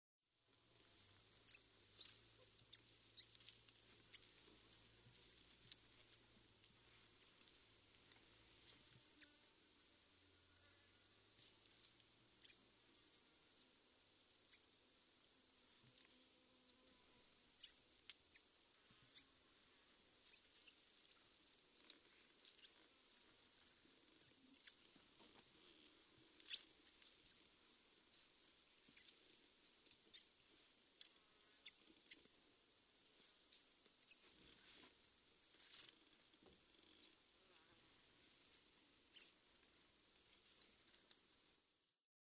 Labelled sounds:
Lacrimose Mountain Tanager (Anisognathus lacrymosus)
- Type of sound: call
- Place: Páramo de Sabana Rubia, Perija, Cesar, Colombia
- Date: 2021-11-10 06:00
- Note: Foraging calls